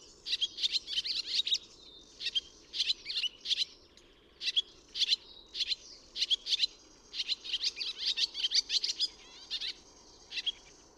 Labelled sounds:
Barn Swallow (Hirundo rustica)
- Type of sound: song